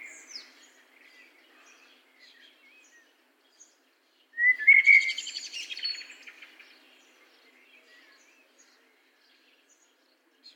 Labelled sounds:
Common Blackbird (Turdus merula)